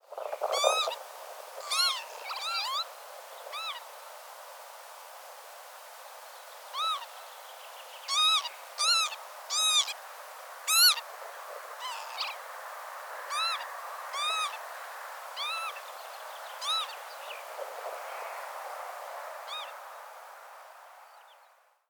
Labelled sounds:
Northern Lapwing (Vanellus vanellus)
- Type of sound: call, song
- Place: Saltfjärden, Kirkkonummi, Uusimaa, Finland
- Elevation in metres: 30
- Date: 2017-04-24 18:28